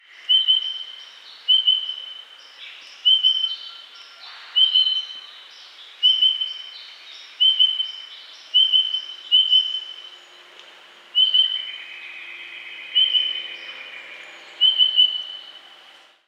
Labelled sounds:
Spotted Pardalote (Pardalotus punctatus)
- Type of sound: call
- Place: Nightcap National Park (near Nightcap), New South Wales, Australia
- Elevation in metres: 460
- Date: 2015-05-29 07:00